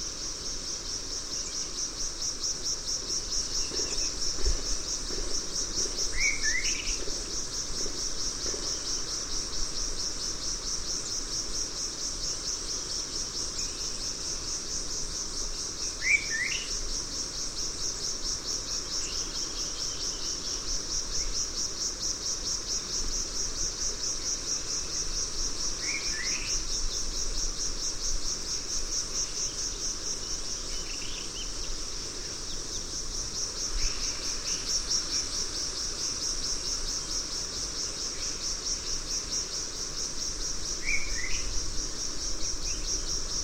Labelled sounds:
Streak-breasted Scimitar Babbler (Pomatorhinus ruficollis)
- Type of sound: call